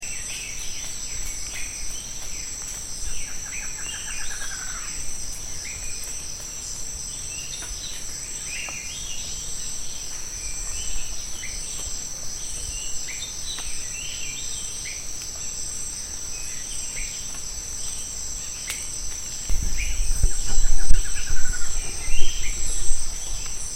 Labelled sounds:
Bar-crested Antshrike (Thamnophilus multistriatus)
- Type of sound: song
- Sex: female
- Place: vereda Pajonal, Anorí, Antioquia, Colombia
- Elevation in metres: 1200
- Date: 2016-04-06 07:30
- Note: Female was seen foraging at understory of foothill forest near Porce III dam, in forest interior. Recording distance was 10 meters. The cut was edited. Previoulsy in the collection with the number XC331903